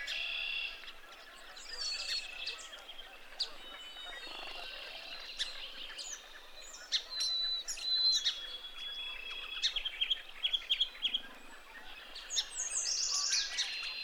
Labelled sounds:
Harris's Sparrow (Zonotrichia querula)